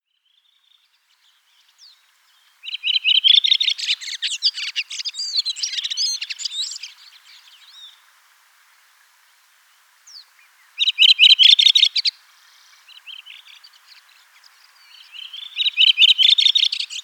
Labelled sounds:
Redwing (Turdus iliacus)
- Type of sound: song
- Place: Dønna, Nordland, Norway
- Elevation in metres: 20
- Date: 2015-05-19 19:30